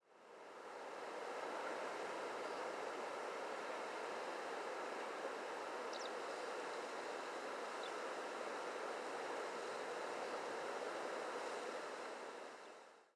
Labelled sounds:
Eurasian Skylark (Alauda arvensis)
- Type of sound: nocturnal flight call
- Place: Landsort, Nynäshamn Municipality, Stockholms län, Sweden
- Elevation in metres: 10
- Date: 2022-10-19 01:30